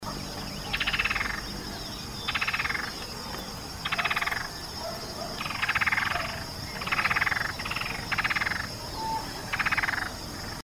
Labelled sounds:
Slaty Spinetail (Synallaxis brachyura)
- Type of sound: call
- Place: Finca Getzemani, Colombia
- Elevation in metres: 1500
- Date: 2020-09-07 08:00